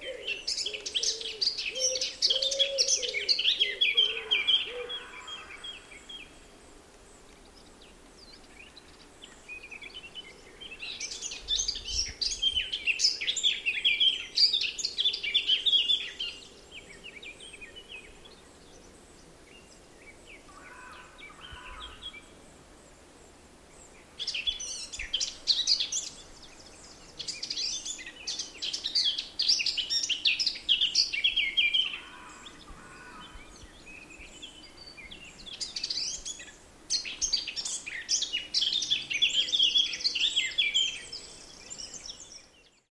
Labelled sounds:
Eurasian Blackcap (Sylvia atricapilla)
- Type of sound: song